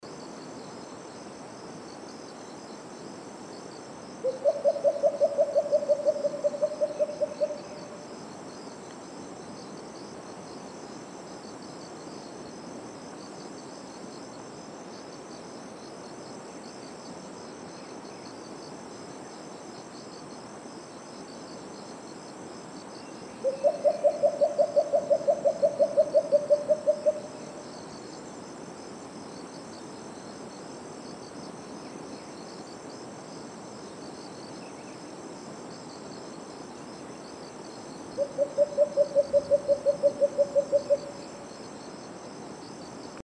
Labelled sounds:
Philippine Coucal (Centropus viridis)
- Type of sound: song
- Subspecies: viridis
- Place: New Bataan, Compostela Valley, Davao Region, Philippines
- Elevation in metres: 1200
- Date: 2020-02-12 15:28